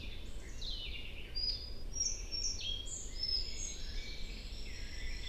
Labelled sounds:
Collared Flycatcher (Ficedula albicollis)
- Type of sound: song
- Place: Arrondissement de Verdun (near Mangiennes), Meuse, Grand Est, France
- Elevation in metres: 200
- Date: 2023-05-29 10:00